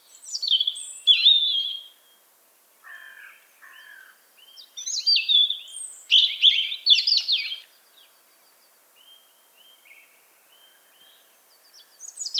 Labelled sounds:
European Robin (Erithacus rubecula)
- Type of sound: song